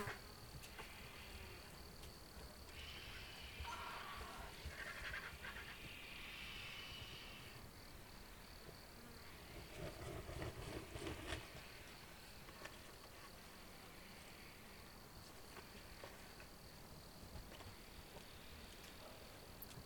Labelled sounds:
Griffon Vulture (Gyps fulvus)
- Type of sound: call